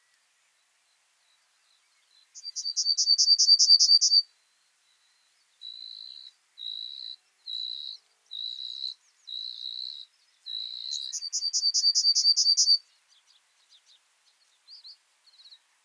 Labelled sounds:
Yellowhammer (Emberiza citrinella)
- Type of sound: song
- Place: Saint-Amand-les-Eaux, Nord, Hauts-de-France, France
- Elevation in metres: 20
- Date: 2016-06-15 21:00